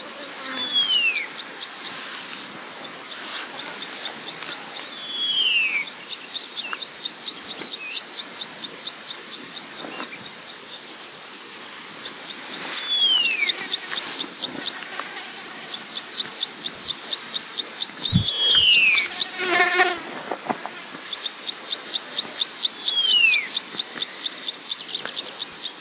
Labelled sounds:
Karoo Long-billed Lark (Certhilauda subcoronata)
- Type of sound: call